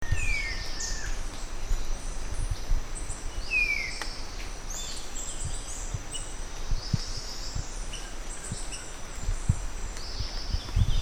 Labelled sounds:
Slaty-capped Shrike-Vireo (Vireolanius leucotis)
- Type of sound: song
- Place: Reserva Biologica Colonso-Chalupas, Ecuador
- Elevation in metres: 800
- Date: 2017-06-21 08:30